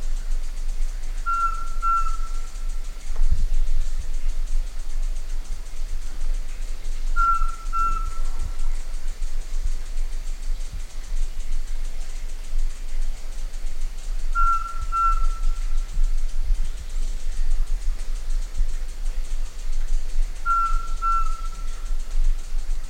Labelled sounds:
East Brazilian Pygmy Owl (Glaucidium minutissimum)
- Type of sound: song